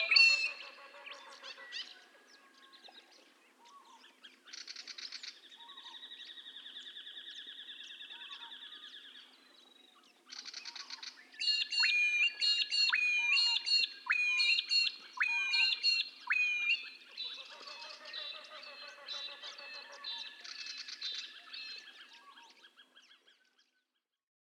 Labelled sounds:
Magpie-lark (Grallina cyanoleuca)
- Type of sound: song